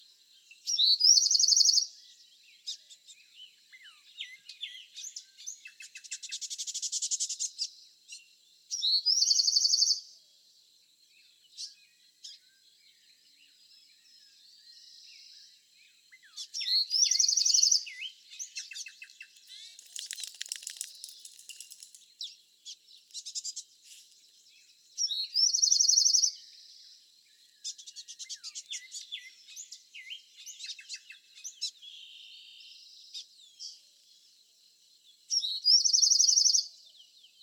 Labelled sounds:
Bewick's Wren (Thryomanes bewickii)
- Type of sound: song
- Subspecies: mexicanus
- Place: San Agustín Etla, San Pablo Etla, Oaxaca, Mexico
- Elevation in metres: 1700
- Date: 2021-06-08 08:30